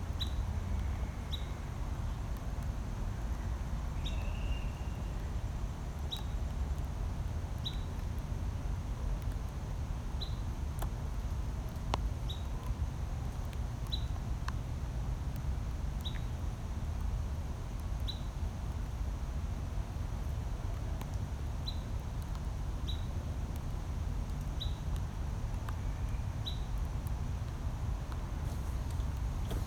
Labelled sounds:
Hammond's Flycatcher (Empidonax hammondii)
- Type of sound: call